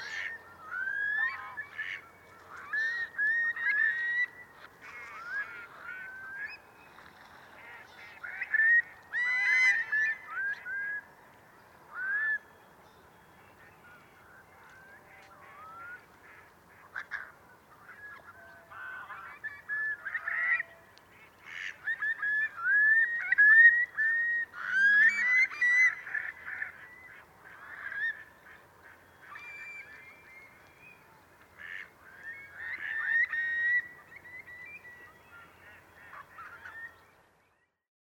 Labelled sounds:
Eurasian Curlew (Numenius arquata)
- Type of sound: call